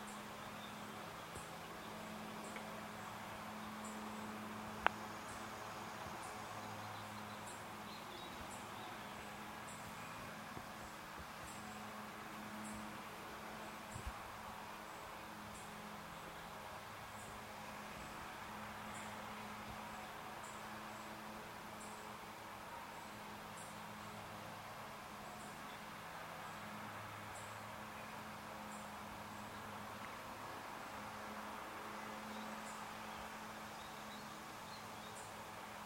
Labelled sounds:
Chipping Sparrow (Spizella passerina)
- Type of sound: call